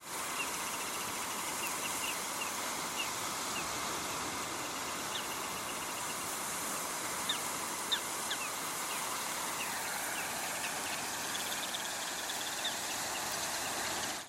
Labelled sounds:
Ruddy Turnstone (Arenaria interpres)
- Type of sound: call
- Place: Litoral de Moledo, Caminha, Viana do Castelo, Portugal
- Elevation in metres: 10
- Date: 2022-08-12 13:01